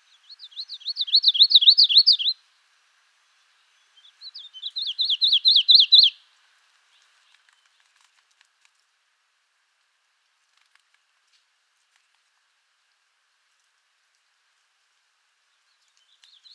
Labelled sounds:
Painted Whitestart (Myioborus pictus)
- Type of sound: song